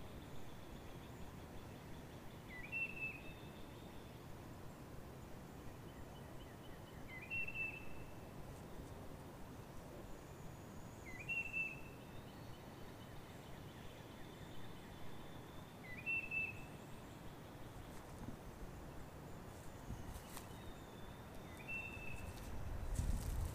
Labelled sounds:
Tufted Titmouse (Baeolophus bicolor)